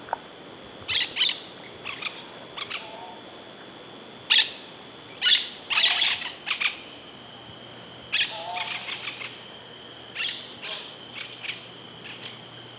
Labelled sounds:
Orange-fronted Parakeet (Eupsittula canicularis)
- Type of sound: flight call
- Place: Lagunillas, Garabito, Provincia de Puntarenas, Costa Rica
- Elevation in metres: 60
- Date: 2024-02-10 17:00